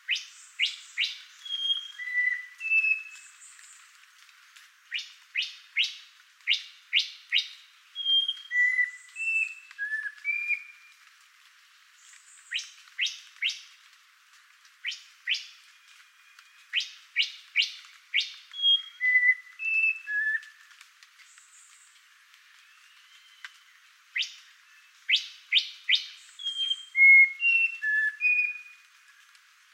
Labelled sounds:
Melodious Babbler (Malacopteron palawanense)
- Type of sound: song
- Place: Iwahig, Palawan, Philippines
- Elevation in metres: 20
- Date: 2016-05-14 08:00